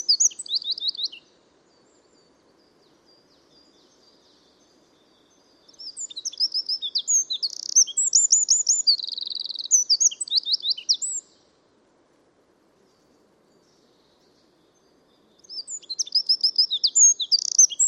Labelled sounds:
Eurasian Wren (Troglodytes troglodytes)
- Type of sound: song